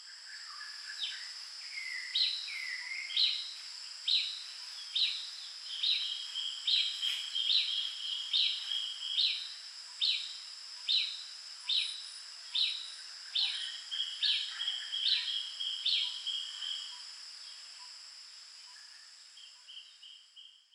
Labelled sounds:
Thick-billed Honeyguide (Indicator conirostris)
- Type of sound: song
- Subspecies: ussheri
- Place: Parc National de la Forêt du Banco, Abidjan, Ivory Coast
- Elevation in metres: 30
- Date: 2019-11-24 10:15